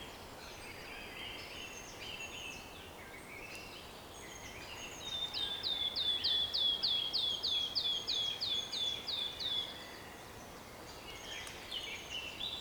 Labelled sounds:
Wood Warbler (Phylloscopus sibilatrix)
- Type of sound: song